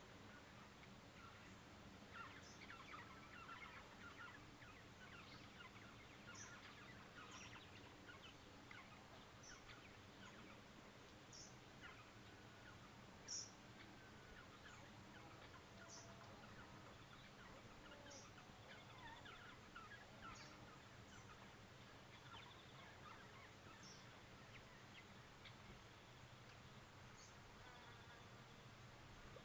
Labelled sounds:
Eurasian Golden Oriole (Oriolus oriolus)
- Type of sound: call